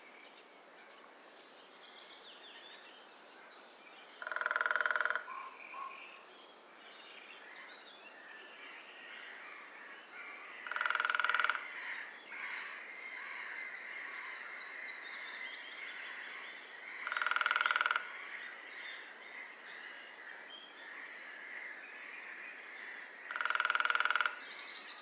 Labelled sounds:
Lesser Spotted Woodpecker (Dryobates minor)
- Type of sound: drumming